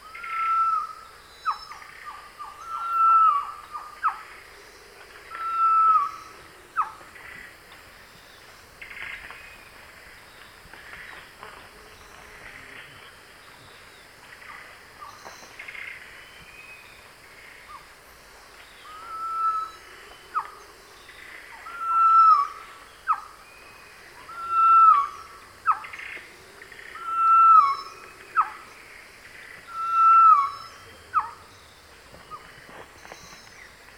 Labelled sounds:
Pavonine Quetzal (Pharomachrus pavoninus)
- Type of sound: song